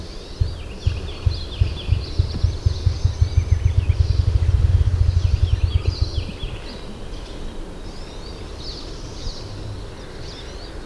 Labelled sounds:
Ruffed Grouse (Bonasa umbellus)
- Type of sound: drumming
- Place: Big Bar Lake, Canada
- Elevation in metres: 1100
- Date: 2019-04-28 15:30
- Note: Recording normalized to -3 dB. Very deep, low drumming sound!